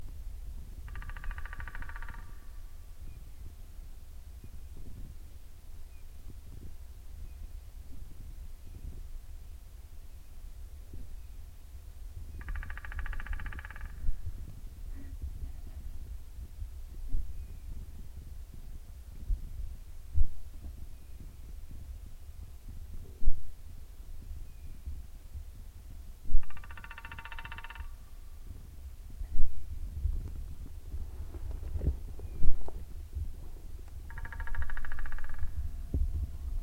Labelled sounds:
Eurasian Three-toed Woodpecker (Picoides tridactylus)
- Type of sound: drumming
- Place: Straumsbukta, Norway
- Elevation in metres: 20
- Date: 2010-04-24 08:00